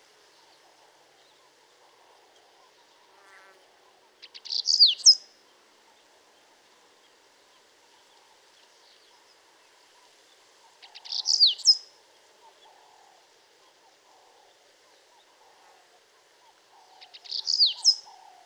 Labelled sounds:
Cinnamon-breasted Bunting (Emberiza tahapisi)
- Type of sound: song